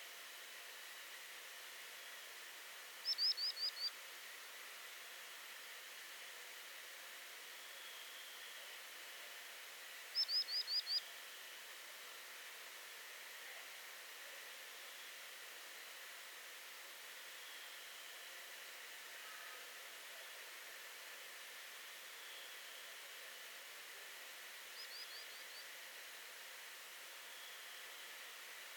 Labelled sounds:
Common Sandpiper (Actitis hypoleucos)
- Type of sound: nocturnal flight call
- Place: Plaça Vila VNG - Catalunya, Spain
- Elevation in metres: 20
- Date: 2022-07-05 03:15